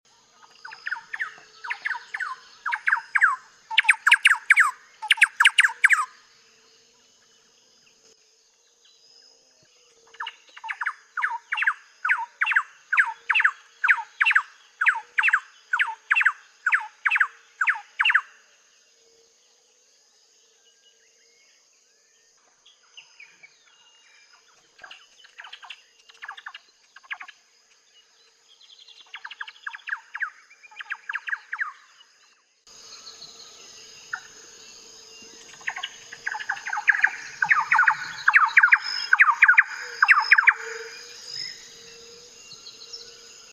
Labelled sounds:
Thrush-like Wren (Campylorhynchus turdinus)
- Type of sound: call, duet, song
- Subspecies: unicolor
- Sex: female, male
- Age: adult
- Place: Laney Rickman Nature Reserve, Beni Department, Bolivia
- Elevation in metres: 150
- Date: 2021-11-09 06:16
- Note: interval shortened at 0:08, after which a pair giving one duet, then calling in flight 0:24 to 0:28, followed by a brief bit of song duet from the new tree; shortened at 0:32